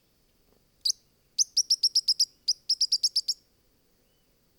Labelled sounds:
Yellow-lored Tody-Flycatcher (Todirostrum poliocephalum)
- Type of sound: song
- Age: adult
- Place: Poções, State of Bahia, Brazil
- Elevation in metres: 950
- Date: 2023-03-19 8:10